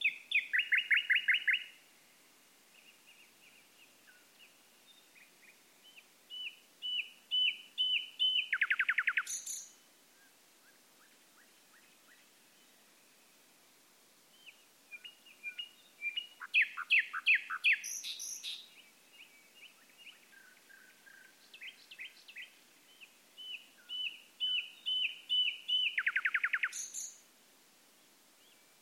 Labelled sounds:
Common Nightingale (Luscinia megarhynchos)
- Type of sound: song